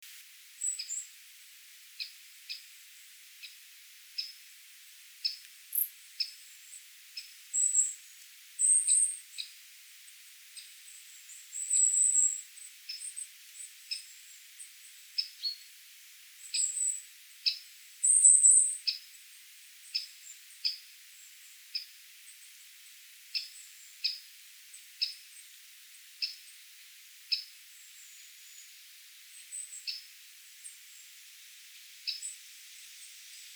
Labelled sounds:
Goldcrest (Regulus regulus)
- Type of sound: call
- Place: Augsburg, Siebentischwald, east of past Behringer Hof, Germany
- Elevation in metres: 500
- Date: 2017-07-22 10:30
- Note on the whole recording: "..(& social call)" -- in mixed forest -- sound was trapped ...habi:'TANNE1-REWE' ----- i tryed to record sound of moult-time in the wood ...i fastened for that 4 days my recorder at a low branch of a spruce (the wind in the tree is sometimes stronger to hear, sorry) > when i was at this place at 22.07.17 morning... nearly the only birds i heard, were juv. Phylloscopus collybita with their adults - and there was strong calm of birds in the forest. -- ....but when my recorder was alone in this habitat we hear quiet a lot of birds --and when in this seldom entered place... were people these days... the birds stopped singing and calling immediately for 1 hour and longer! ....>>> generally noted to moult: "The birds stop singing. Most birds already did, or sing infrequent. ---- Mating, nesting, breeding, feeding, caring. Exhausted. --- Renew worn plumage. --- Moult, fattening up for migration or the coming winter. ----- No need, no energy, no time to sing. Apart from silence, the only new sounds this time of year are those of juveniles and of some birds already returning from up north"